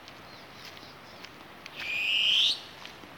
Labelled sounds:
Pacific Long-tailed Cuckoo (Urodynamis taitensis)
- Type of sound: call
- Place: Mount Aspiring National Park, Westland District, Otago, New Zealand
- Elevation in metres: 480
- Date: 2019-01-01 16:30